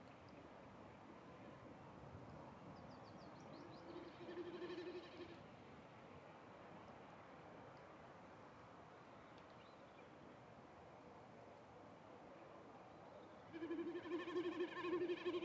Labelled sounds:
Common Snipe (Gallinago gallinago)
- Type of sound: Flight courtship